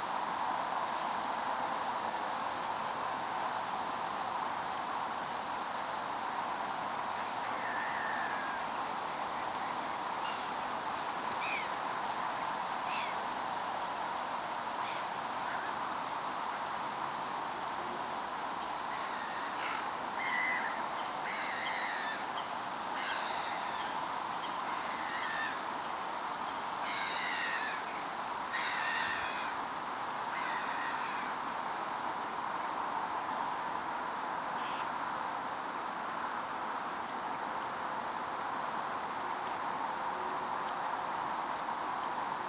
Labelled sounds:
Black-headed Gull (Chroicocephalus ridibundus)